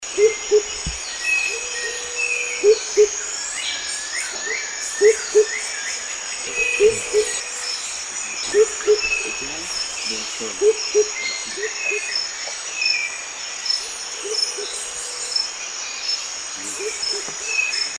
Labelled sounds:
Lesson's Motmot (Momotus lessonii)
- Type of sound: song
- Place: Bosque del Rio Tigre Lodge, Osa Peninsula, Costa Rica
- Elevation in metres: 130
- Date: 2014-01-21 09:00